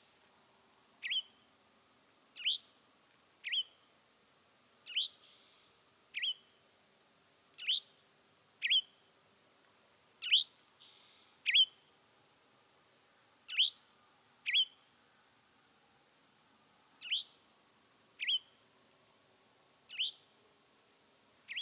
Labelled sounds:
Grey Vireo (Vireo vicinior)